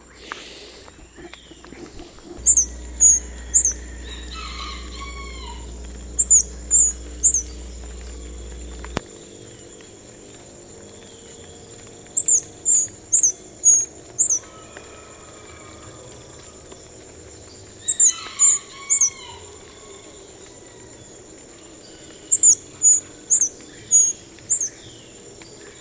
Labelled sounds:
Rufous-tailed Hummingbird (Amazilia tzacatl)
- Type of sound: song